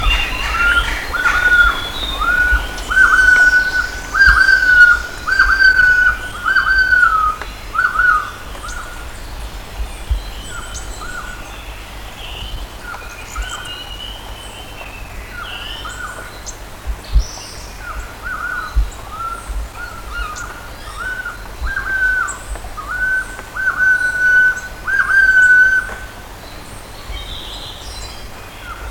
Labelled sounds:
Golden-headed Quetzal (Pharomachrus auriceps)
- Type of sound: call
- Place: Yanayacu Biological Station, Cosanga Valley, Ecuador
- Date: 2003-03-17
- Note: Certainty: 90%. series of calls. Habitat: Montane forest (>1000 m asl). Ref: BOL02A307